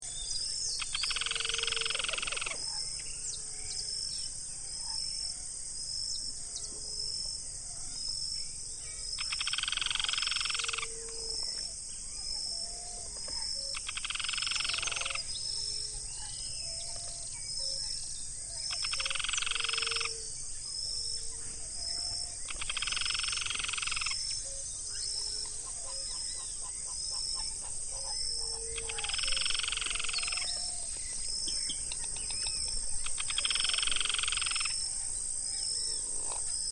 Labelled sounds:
Yellow-chinned Spinetail (Certhiaxis cinnamomeus)
- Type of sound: song
- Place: Reserva Ecológica de Guapi Açu (REGUA), RJ, Brazil
- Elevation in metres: 30
- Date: 2011-12-05 08:29
- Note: Natural song. Recorded from footpaths that encircle the wetlands on the main lodge grounds